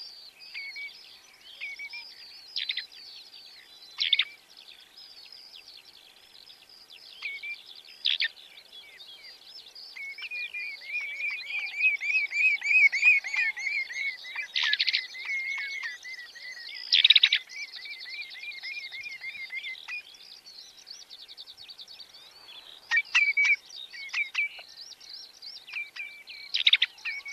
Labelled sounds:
Eurasian Skylark (Alauda arvensis)